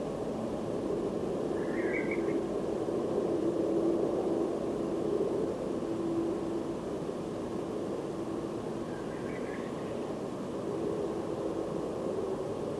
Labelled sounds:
Western Barn Owl (Tyto alba)
- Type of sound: aberrant, flight call
- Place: Great Britain (near Scopwick), Lincolnshire, England, United Kingdom
- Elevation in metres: 20
- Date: 2020-11-20 00:20
- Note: Recorder runs all night in rural Lincolnshire. Sounds like Barn Owl, but sonogram unlike any others I've seen - aberrant Barn Owl call?